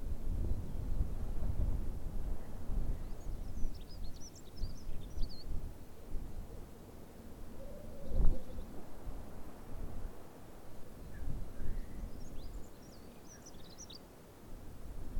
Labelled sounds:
Dunnock (Prunella modularis)
- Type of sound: song